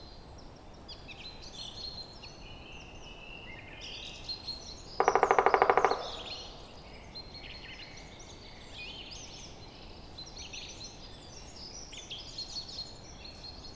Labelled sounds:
Eurasian Three-toed Woodpecker (Picoides tridactylus)
- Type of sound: drumming